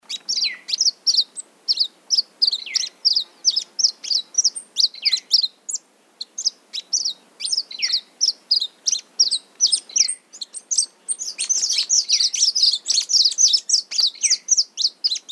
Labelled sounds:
Glossy Flowerpiercer (Diglossa lafresnayii)
- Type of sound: call, song
- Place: Yanacocha reserve, Pichincha, Ecuador
- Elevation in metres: 3800
- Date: 2010-04-03 08:07
- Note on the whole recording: Song and calls from two birds. One bird occasionally chased the other. The calls are the soft pik notes, most noticeable from 27s-40s. On the upper road at Yanacocha